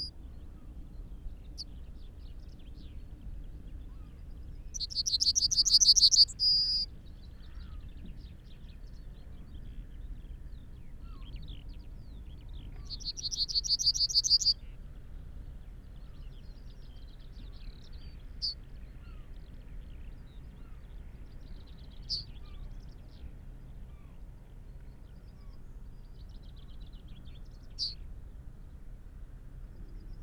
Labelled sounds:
Yellowhammer (Emberiza citrinella)
- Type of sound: song